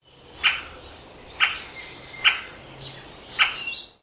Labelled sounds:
White-backed Woodpecker (Dendrocopos leucotos)
- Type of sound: call
- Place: Parikkala, Imatra, South Karelia, Finland
- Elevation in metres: 70
- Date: 2011-05-25 07:00